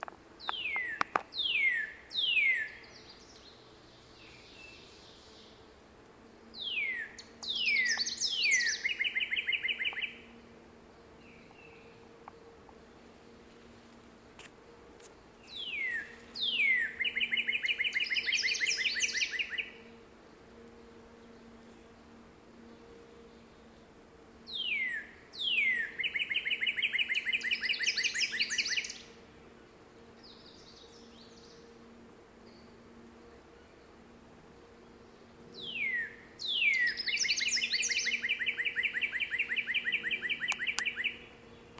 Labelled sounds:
Canada Warbler (Cardellina canadensis)
- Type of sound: song
- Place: Carlisle Swamp, Estabrook Woods, Middlesex County, Massachusetts, United States
- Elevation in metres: 60
- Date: 2014-06-14 11:30
- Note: Nearby CAWA, 2nd in middle distance, and faint chips of distant third bird